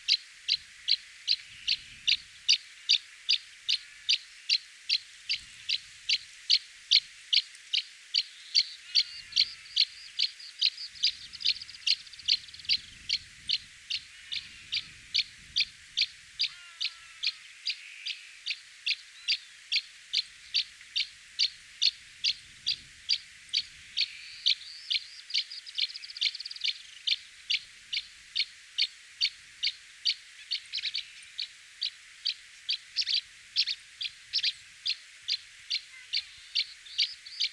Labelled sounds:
Jalca Tapaculo (Scytalopus frankeae)
- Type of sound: song